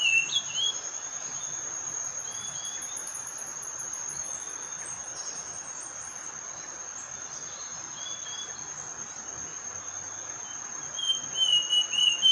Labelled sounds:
Blue-black Grosbeak (Cyanoloxia cyanoides)